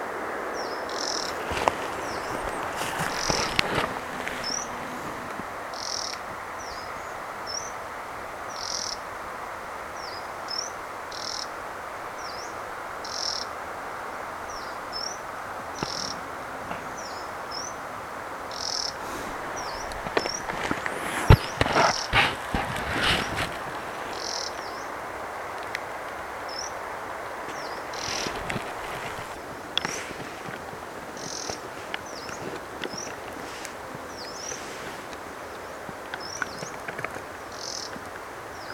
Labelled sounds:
Taiga Flycatcher (Ficedula albicilla)
- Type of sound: alarm call